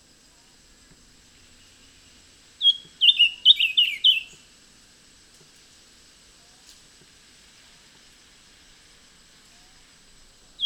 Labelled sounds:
Rose-throated Tanager (Piranga roseogularis)
- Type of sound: song